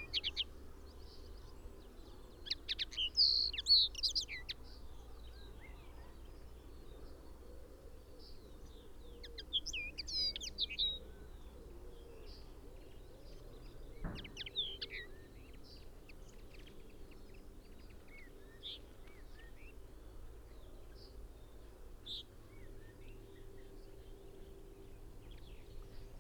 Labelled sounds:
Common Linnet (Linaria cannabina)
- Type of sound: song